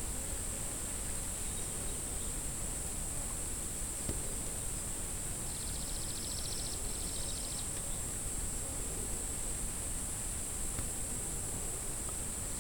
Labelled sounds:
Dorst's Cisticola (Cisticola guinea)
- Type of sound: song